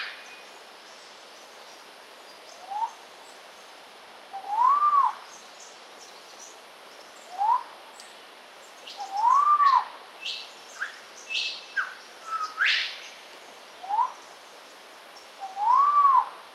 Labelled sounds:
Crested Cuckoo-Dove (Reinwardtoena crassirostris)
- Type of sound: song